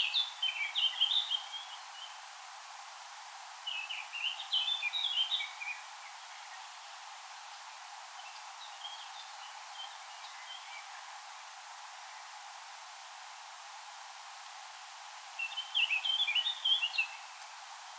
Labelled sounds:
Eurasian Blackcap (Sylvia atricapilla)
- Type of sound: song